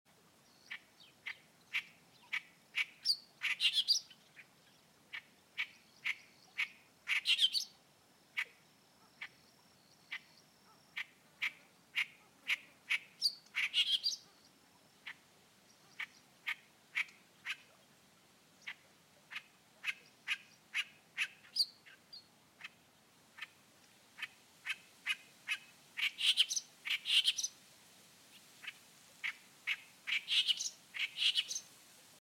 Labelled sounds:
Clamorous Reed Warbler (Acrocephalus stentoreus)
- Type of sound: song
- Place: Jahara pool reserve, Kuwait
- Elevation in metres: 0
- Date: 2015-02-14 03:00